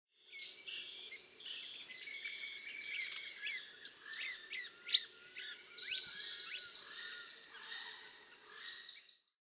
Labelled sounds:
Brown-bellied Stipplethroat (Epinecrophylla gutturalis)
- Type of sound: song
- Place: Mozeskreek area, W Suriname, Suriname
- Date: 2014-03-14 09:00